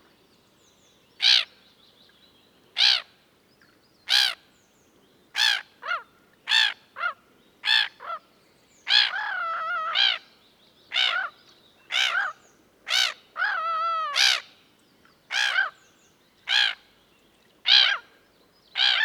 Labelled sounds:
Black-headed Gull (Chroicocephalus ridibundus)
- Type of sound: song